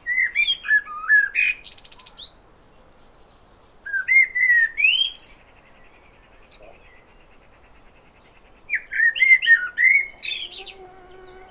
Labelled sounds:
Common Blackbird (Turdus merula)
- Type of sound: song